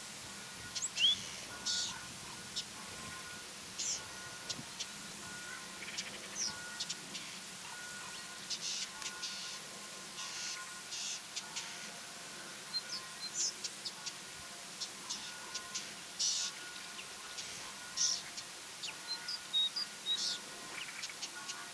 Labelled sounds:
Spotted Flycatcher (Muscicapa striata)
- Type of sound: subsong